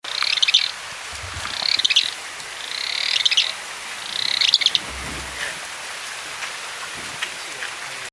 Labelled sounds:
Tawny-crowned Pygmy Tyrant (Euscarthmus meloryphus)
- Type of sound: song
- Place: Parque Estadual da Costa do Sol, Cabo Frio, Rio de Janeiro, Brazil
- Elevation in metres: 10
- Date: 2017-09-05 08:30